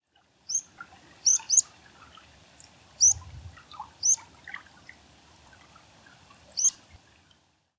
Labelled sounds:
European Rock Pipit (Anthus petrosus)
- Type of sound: call
- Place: Bådahällan, Umeå Municipality, Västerbotten County, Sweden
- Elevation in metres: 0
- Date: 2023-04-11 16:00
- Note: SNR 37dB (ISO/ITU)